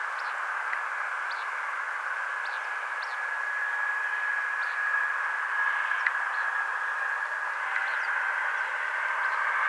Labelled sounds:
Oriental Skylark (Alauda gulgula)
- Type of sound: flight call
- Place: Siyazan, Azerbaijan
- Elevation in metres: -30
- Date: 2017-10-08 7:00